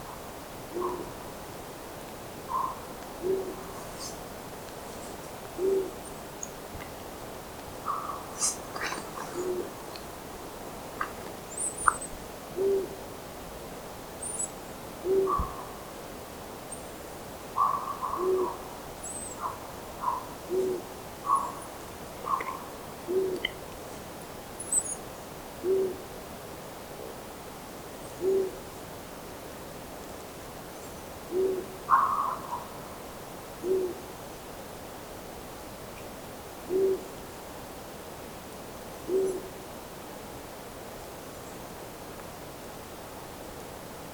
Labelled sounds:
Long-eared Owl (Asio otus)
- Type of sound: call, song
- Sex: male
- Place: Gmina Cisna (near Przysłup), leski, Województwo podkarpackie, Poland
- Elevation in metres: 650
- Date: 2017-04-08 20:00
- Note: Bird far away from microphone; only noise reduction and amplification